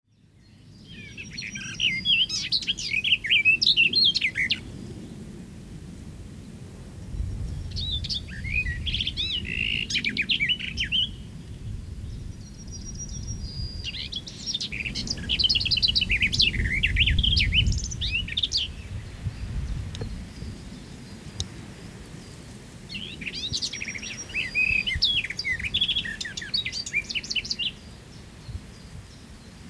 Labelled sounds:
Garden Warbler (Sylvia borin)
- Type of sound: song
- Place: Ellekrattet, Grenen, Skagen, Frederikshavn Municipality, North Denmark Region, Denmark
- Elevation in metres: 5
- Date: 2015-05-26 11:30